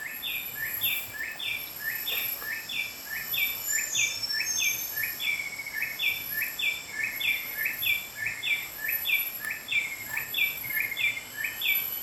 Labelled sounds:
Rufous-tailed Tailorbird (Orthotomus sericeus)
- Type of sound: song
- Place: Tambon Phukhao Thong, Amphoe Sukhirin, Chang Wat Narathiwat, Thailand
- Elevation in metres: 180
- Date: 2022-06-29 10:30